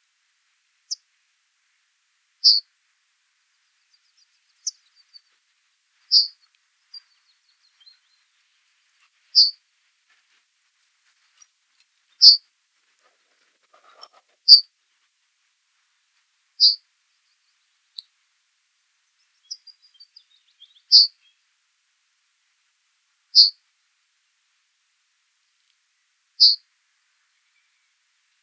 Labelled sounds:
Yellowhammer (Emberiza citrinella)
- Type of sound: call